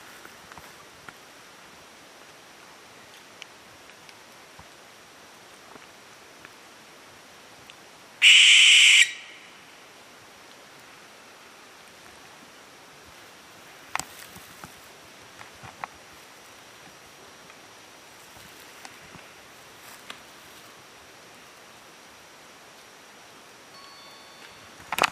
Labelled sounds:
American Barn Owl (Tyto furcata)
- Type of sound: call